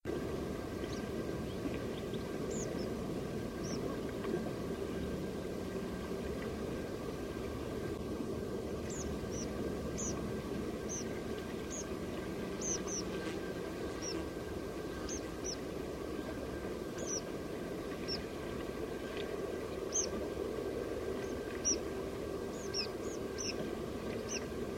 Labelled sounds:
Tree Pipit (Anthus trivialis)
- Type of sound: call
- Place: Landsort, Sweden
- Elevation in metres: 15
- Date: 2012-08-28